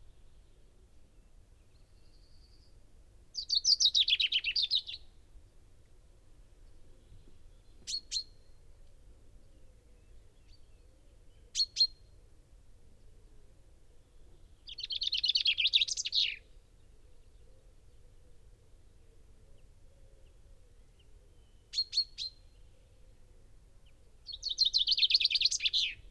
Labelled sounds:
Common Chaffinch (Fringilla coelebs)